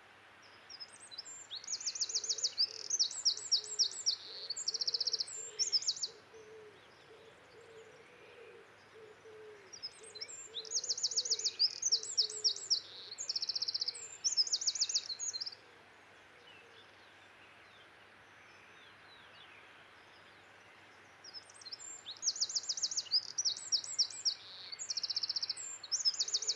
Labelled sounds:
Eurasian Wren (Troglodytes troglodytes)
- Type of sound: song